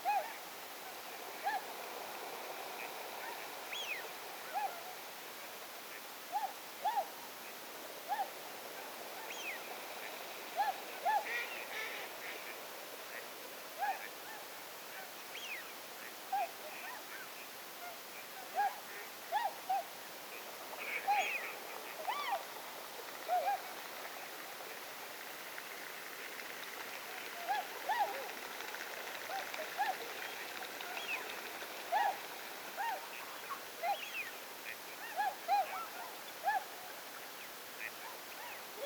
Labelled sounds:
Tundra Swan (Cygnus columbianus)
- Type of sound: nocturnal flight call